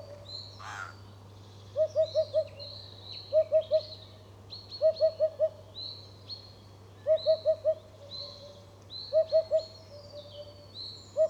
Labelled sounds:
Eurasian Hoopoe (Upupa epops)
- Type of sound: song